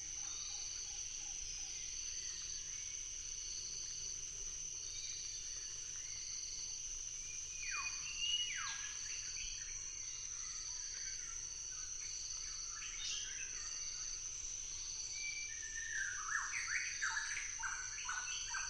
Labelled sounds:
Sooty-capped Babbler (Malacopteron affine)
- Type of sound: song